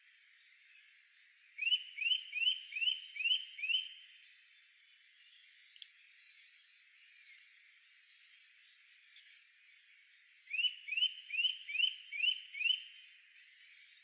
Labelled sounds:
Eurasian Nuthatch (Sitta europaea)
- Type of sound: call
- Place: Grabiszynski Park (near Wrocław), Wrocław, Województwo dolnośląskie, Poland
- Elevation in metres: 130
- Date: 2019-03-29 13:00
- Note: Calling from a tree branch; park with mixed canopy, predominantly deciduous. Cloudy; little wind. High-pass filter 48dB 2000 Hz